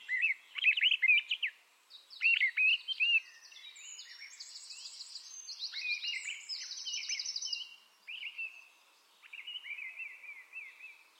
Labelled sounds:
Mistle Thrush (Turdus viscivorus)
- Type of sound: song